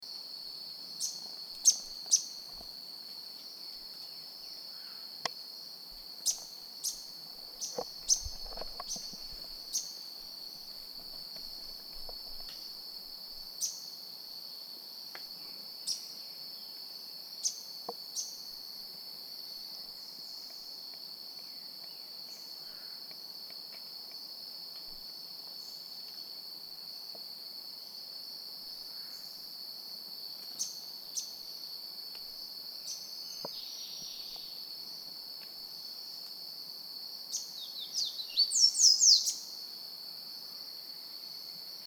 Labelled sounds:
Golden-crowned Warbler (Basileuterus culicivorus)
- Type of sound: call, song
- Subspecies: hypoleucus
- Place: Três Lagoas, Mato Grosso do Sul, Brazil
- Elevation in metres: 320
- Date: 2013-03-22 07:00
- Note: FNJV 29607 - Casa da Floresta